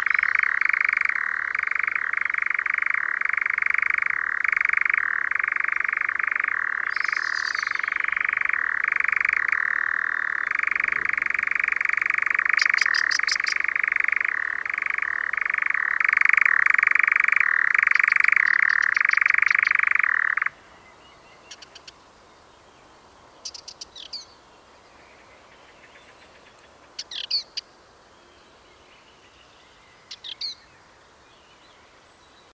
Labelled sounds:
European Nightjar (Caprimulgus europaeus)
- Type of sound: song